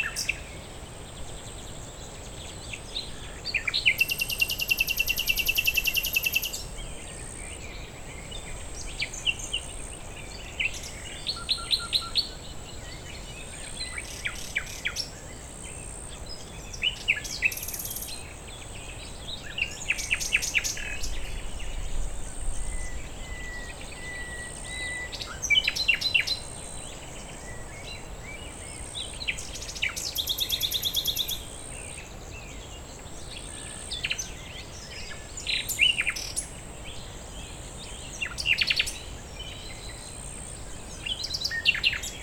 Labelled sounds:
Common Nightingale (Luscinia megarhynchos)
- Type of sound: song